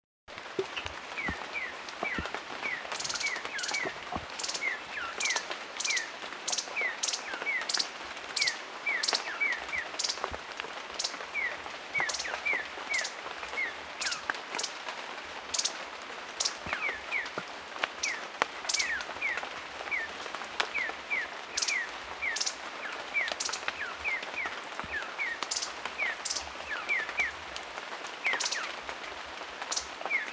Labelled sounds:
Plain Antvireo (Dysithamnus mentalis)
- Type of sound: call
- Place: Uiramutã, State of Roraima, Brazil
- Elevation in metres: 1600
- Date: 2019-12-12 07:00